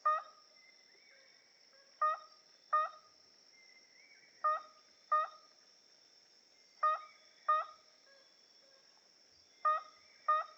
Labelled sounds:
Slaty-legged Crake (Rallina eurizonoides)
- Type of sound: song